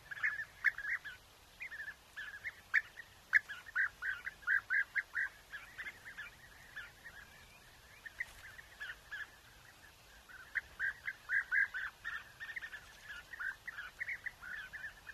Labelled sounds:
European Bee-eater (Merops apiaster)